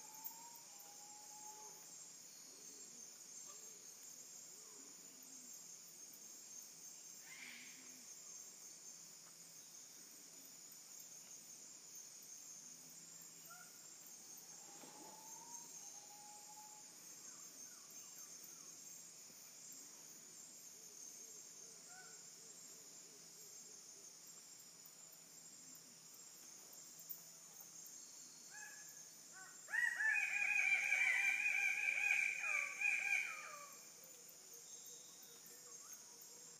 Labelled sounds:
Red Bird-of-paradise (Paradisaea rubra)
- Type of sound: call